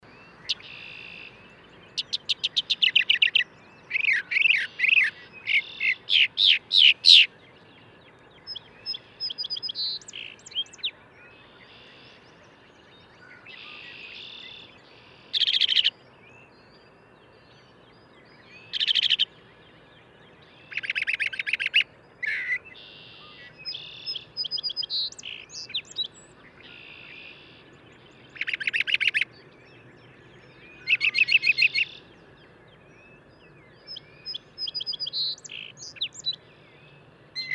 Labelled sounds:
Northern Mockingbird (Mimus polyglottos)
- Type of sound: call, imitation, song, mimicry/imitation
- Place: HBHS Hollis, Hillsborough County, New Hampshire, United States
- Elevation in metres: 130
- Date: 2021-03-21 09:30